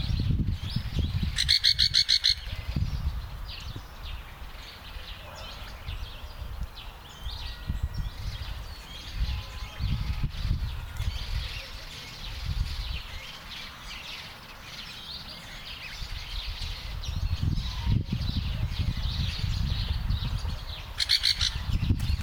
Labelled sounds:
Cardinal Woodpecker (Dendropicos fuscescens)
- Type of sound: call